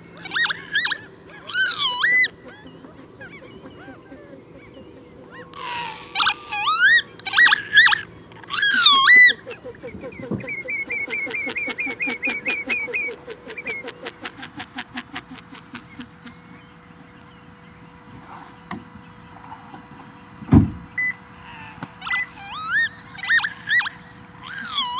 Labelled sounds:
Northern Lapwing (Vanellus vanellus)